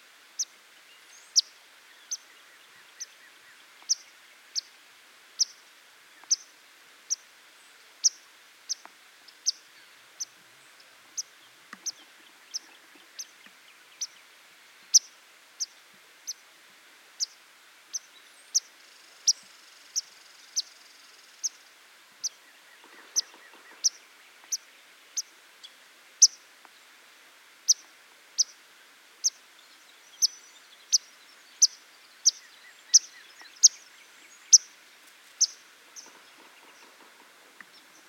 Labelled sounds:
Swamp Sparrow (Melospiza georgiana)
- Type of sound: call